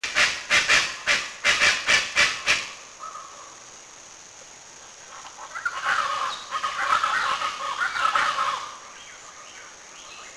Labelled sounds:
Little Chachalaca (Ortalis motmot)
- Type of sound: Call
- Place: Caura - Las Trincheras, Venezuela
- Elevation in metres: 100
- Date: 2011-03-15
- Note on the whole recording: at the Caura river